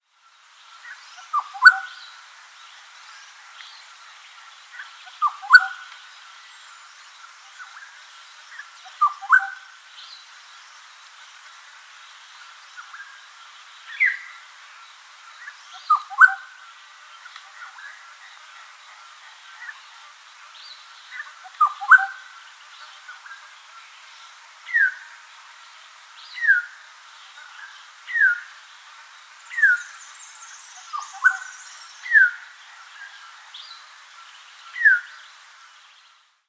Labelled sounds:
Black-headed Oriole (Oriolus larvatus)
- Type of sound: call
- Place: Kowie River valley, Bathurst District, Eastern Cape, South Africa
- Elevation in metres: 110
- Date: 2018-10-06 09:28
- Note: Calling from tall trees alongside a stream